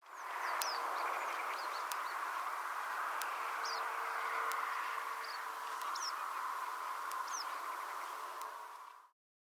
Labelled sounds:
Red-throated Pipit (Anthus cervinus)
- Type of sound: call, flight call
- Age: adult, juvenile
- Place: Angarnsjöängen, Vallentuna Municipality, Stockholms län, Sweden
- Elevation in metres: 10
- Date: 2021-09-05 10:00
- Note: Three staging birds on passage, an adult and two juveniles